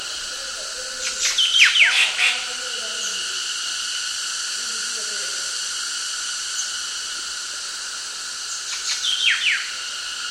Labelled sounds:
Malia (Malia grata)
- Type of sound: call
- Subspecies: stresemanni
- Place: Lore Lindu National Park, Sulawesi, Indonesia
- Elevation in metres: 1900
- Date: 2013-09-28 10:30